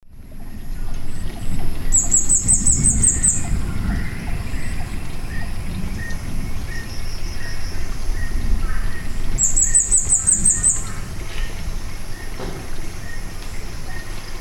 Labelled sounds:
Orange-bellied Flowerpecker (Dicaeum trigonostigma)
- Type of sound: call
- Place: Khlong Na Kha Wildlife Sanctuary, Thailand
- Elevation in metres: 30
- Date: 2014-05-02 16:30